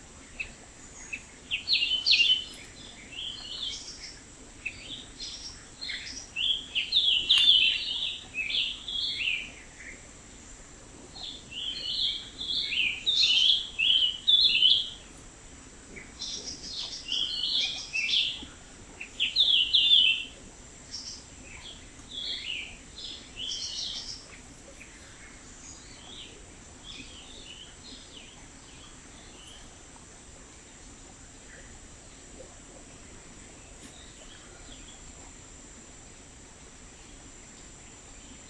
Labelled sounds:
Puff-backed Bulbul (Euptilotus eutilotus)
- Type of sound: song